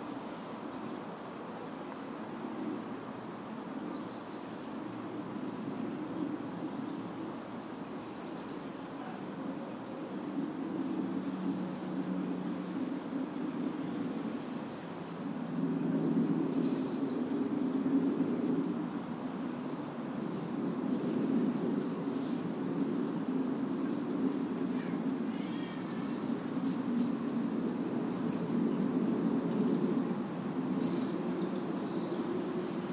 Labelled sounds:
Common Swift (Apus apus)
- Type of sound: call